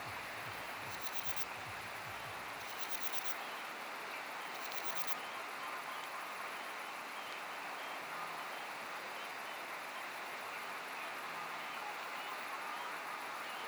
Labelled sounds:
Dunlin (Calidris alpina)
- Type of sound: call, flight call, nocturnal flight call
- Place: Ouessant, Finistère, Bretagne, France
- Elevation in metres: 30
- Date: 2020-08-17 01:00